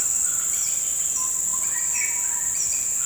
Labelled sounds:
Bat Hawk (Macheiramphus alcinus)
- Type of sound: call
- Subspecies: alcinus
- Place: Tenegang tributary, Lower Kinabatangan River, Sabah, Borneo, Malaysia
- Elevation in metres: 10
- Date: 2018-02-20 10:00